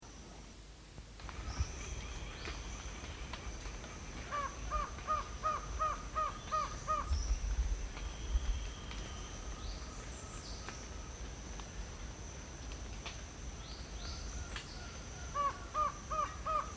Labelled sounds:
White-shouldered Antshrike (Thamnophilus aethiops)
- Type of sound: song
- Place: Caura Forest, Venezuela
- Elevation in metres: 300